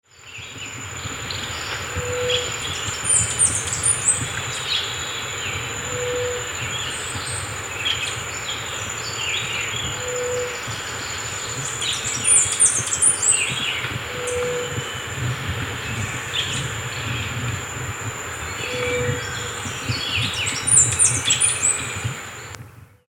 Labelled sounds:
Pallid Dove (Leptotila pallida)
- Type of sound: song
- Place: Los Ríos: 'Río Palenque Science Center', Ecuador
- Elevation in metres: 200
- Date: 1996-12-21 07:35